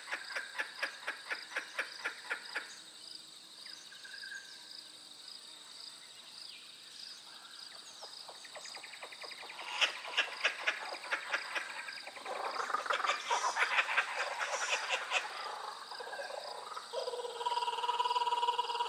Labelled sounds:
Laughing Kookaburra (Dacelo novaeguineae)